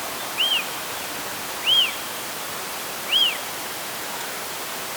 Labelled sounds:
Little Owl (Athene noctua)
- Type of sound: song
- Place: Santiago (near Tavira), Tavira, Faro, Portugal
- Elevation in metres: 10
- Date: 2019-05-09 04:18